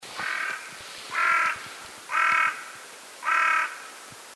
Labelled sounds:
Carrion Crow (Corvus corone)
- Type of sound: call
- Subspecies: corone
- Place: Wallington Hall, Northumberland, United Kingdom
- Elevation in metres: 155
- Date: 2010-12-25 10:00